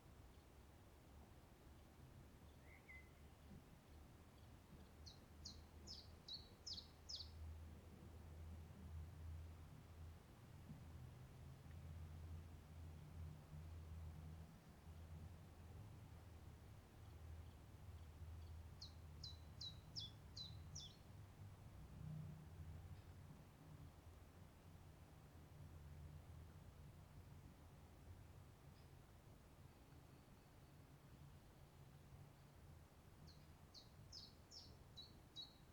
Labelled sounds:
Common Chiffchaff (Phylloscopus collybita)